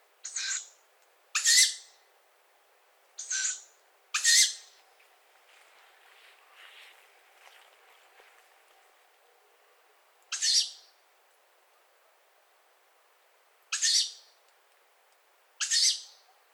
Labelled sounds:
Tawny Owl (Strix aluco)
- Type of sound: begging call